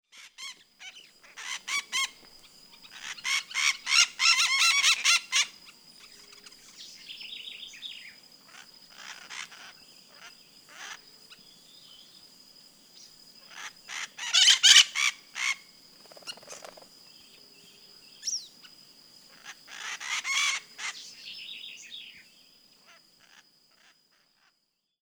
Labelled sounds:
White-eyed Parakeet (Psittacara leucophthalmus)
- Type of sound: canto
- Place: PE Lapa Grande, Brazil
- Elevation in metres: 730
- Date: 2018-04-06 07:20